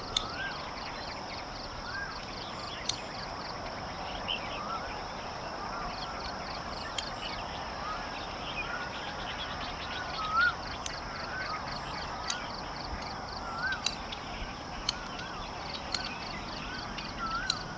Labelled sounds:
Lanceolated Warbler (Locustella lanceolata)
- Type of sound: call
- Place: Lat Krabang, Thailand
- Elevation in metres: 0
- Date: 2020-01-01 07:00